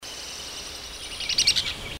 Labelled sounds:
Ladder-backed Woodpecker (Dryobates scalaris)
- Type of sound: flight call
- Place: Lost Maples State Park, Bandera County, Texas, United States
- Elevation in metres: 550
- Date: 2013-06-28 11:30
- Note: Flying over me from behind hence the quiet start and loud finish